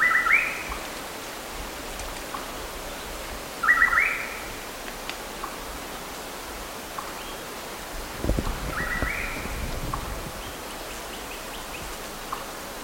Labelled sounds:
Fülleborn's Boubou (Laniarius fuelleborni)
- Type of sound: call